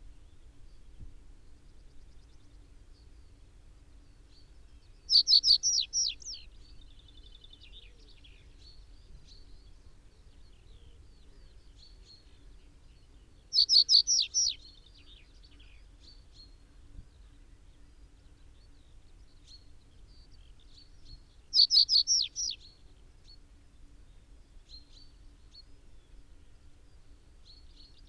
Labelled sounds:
Common Reed Bunting (Emberiza schoeniclus)
- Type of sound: song